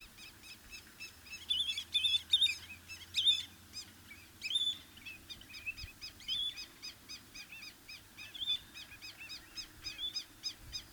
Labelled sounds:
American Golden Plover (Pluvialis dominica)
- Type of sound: flight call
- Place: Doutor Pedrinho, Doutor Pedrinho, Santa Catarina, Brazil
- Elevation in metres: 500
- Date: 2015-09-29 18:02